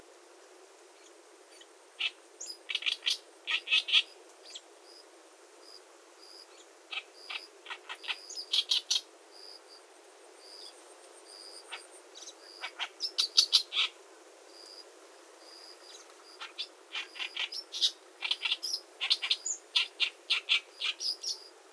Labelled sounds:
Oriental Reed Warbler (Acrocephalus orientalis)
- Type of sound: song
- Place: Phnom Krom rice fields, Cambodia
- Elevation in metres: 10
- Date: 2012-01-16 11:38